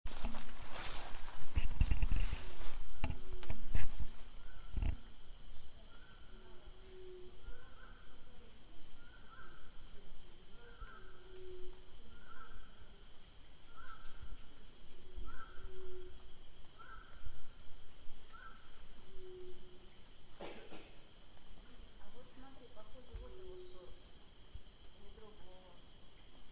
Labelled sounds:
Highland Tinamou (Nothocercus bonapartei)
- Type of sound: call
- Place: San Vicente de Chucurí, Santander, Colombia
- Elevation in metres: 1600
- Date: 2015-01-23 06:30